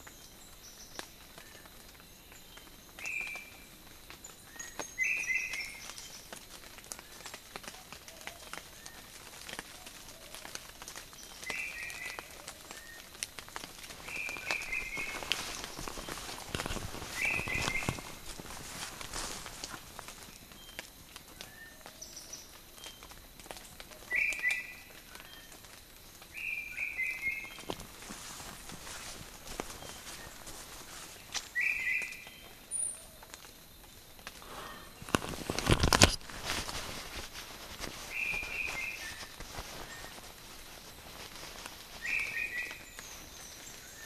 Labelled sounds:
Brown Tinamou (Crypturellus obsoletus)
- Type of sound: song